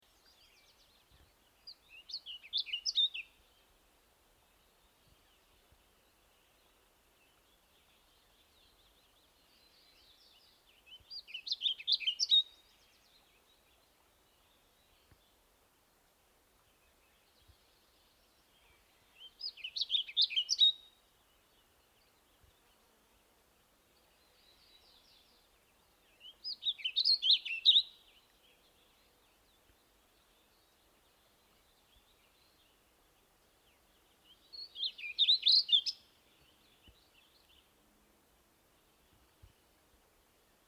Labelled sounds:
Warbling Vireo (Vireo gilvus)
- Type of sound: song
- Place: Mt. Haggin WMA - German Gulch access, Silver Bow County, Montana, United States
- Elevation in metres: 1700
- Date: 2013-06-27 07:15